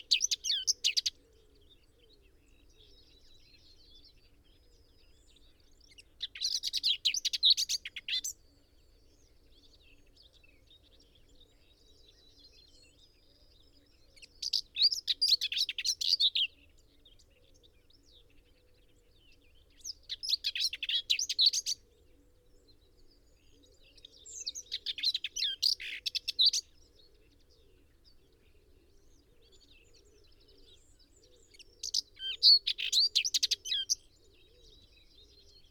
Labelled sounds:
Common Whitethroat (Curruca communis)
- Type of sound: song